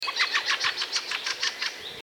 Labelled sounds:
Fieldfare (Turdus pilaris)
- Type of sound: call
- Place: Dwingelderveld, Drenthe, Netherlands
- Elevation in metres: 5
- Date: 2009-04-07